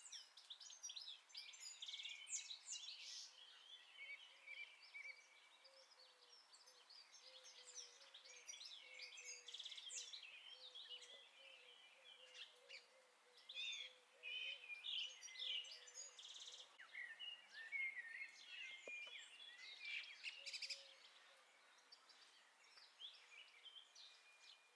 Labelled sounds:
European Goldfinch (Carduelis carduelis)
- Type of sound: song